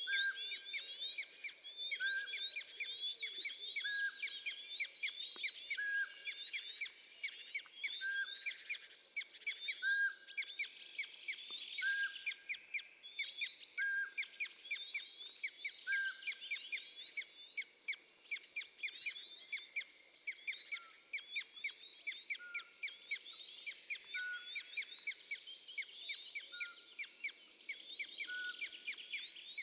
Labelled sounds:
Eurasian Pygmy Owl (Glaucidium passerinum)